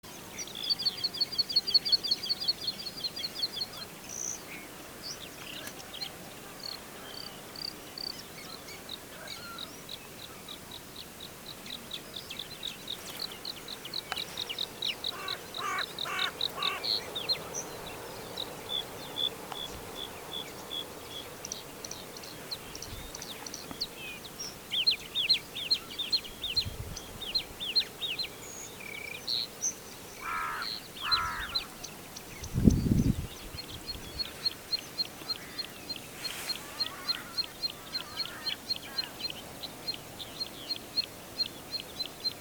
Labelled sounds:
Bluethroat (Luscinia svecica)
- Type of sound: song
- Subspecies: pallidogularis
- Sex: male
- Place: Dombarovsky District, Orenburgskaya oblast, Russian Federation
- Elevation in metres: 280
- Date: 2014-05-17 17:30